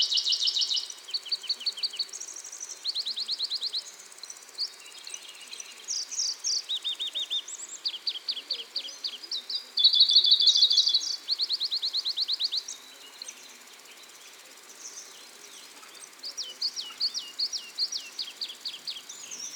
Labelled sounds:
Pallas's Leaf Warbler (Phylloscopus proregulus)